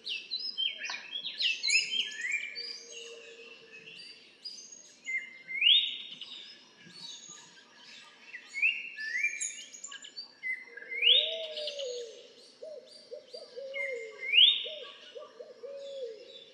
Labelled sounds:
Cinnamon-bellied Saltator (Saltator grandis)